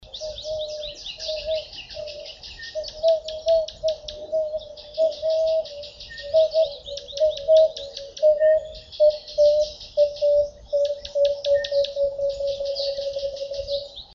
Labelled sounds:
Emerald-spotted Wood Dove (Turtur chalcospilos)
- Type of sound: call
- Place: South Luangwa National Park Home, Zambia
- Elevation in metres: 510
- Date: 2004-04-02 06:30